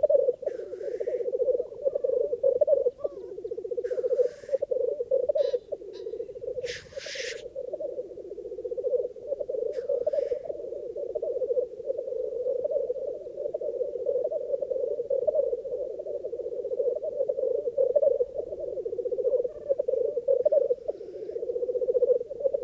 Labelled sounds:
Black Grouse (Lyrurus tetrix)
- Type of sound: display